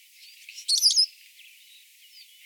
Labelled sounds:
Meyer's Parrot (Poicephalus meyeri)
- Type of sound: flight call
- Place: Babati, Manyara Region, Tanzania
- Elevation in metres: 1200
- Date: 2018-06-14 11:00